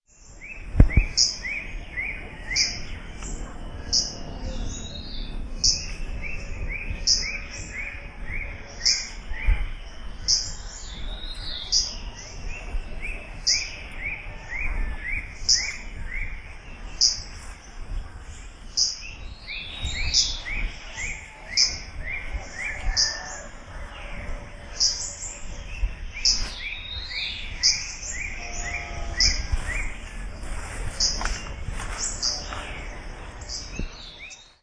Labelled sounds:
Arctic Warbler (Phylloscopus borealis)
- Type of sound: call
- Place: Tabunan, Cebu, Philippines
- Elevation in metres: 500
- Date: 2014-03-02 10:00